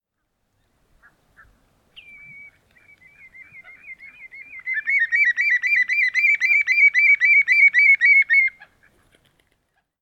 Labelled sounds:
Common Redshank (Tringa totanus)
- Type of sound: call
- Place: Lövöbådan, Västerbottens län, Sweden
- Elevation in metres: 0
- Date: 2020-05-08 07:00